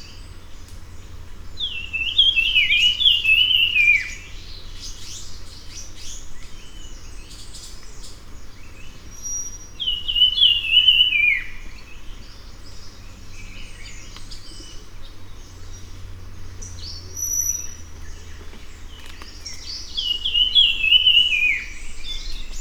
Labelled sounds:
Brown-cheeked Fulvetta (Alcippe poioicephala)
- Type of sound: call